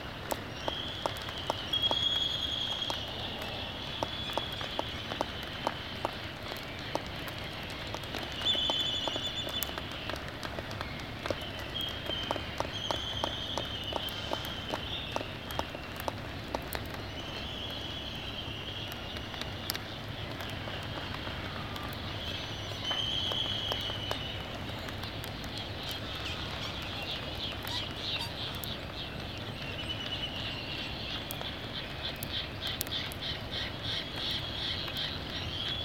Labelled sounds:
Laysan Albatross (Phoebastria immutabilis)